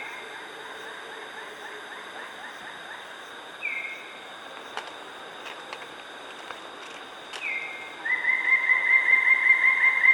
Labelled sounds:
Lesser Bird-of-paradise (Paradisaea minor)
- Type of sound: call